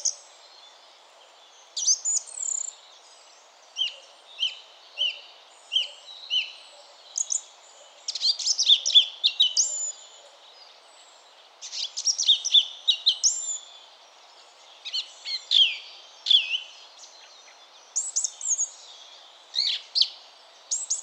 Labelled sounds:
Song Thrush (Turdus philomelos)
- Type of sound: song